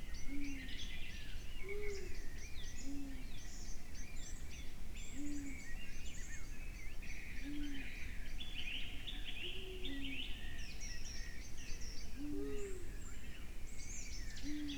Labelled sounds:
Long-eared Owl (Asio otus)
- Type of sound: song